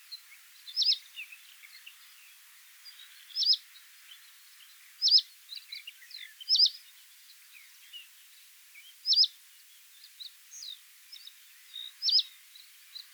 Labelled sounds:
Common Reed Bunting (Emberiza schoeniclus)
- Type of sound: call
- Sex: male
- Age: adult
- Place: Gmina Podegrodzie (near Rogi), nowosądecki, Małopolskie, Poland
- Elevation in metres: 300
- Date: 2020-05-15 16:00